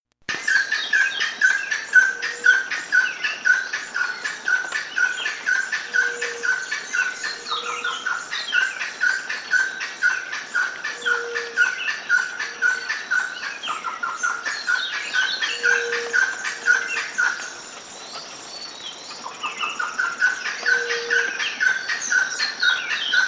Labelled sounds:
Brown Wood Rail (Aramides wolfi)
- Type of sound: song
- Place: Rio Silanche, Pedro Vicente Maldonado, Pichincha, Ecuador
- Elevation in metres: 450
- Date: 2012-09-05 06:20
- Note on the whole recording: Natural vocalization. Bird not seen but another bird responded aggressively to playback of this recording and showed extremely well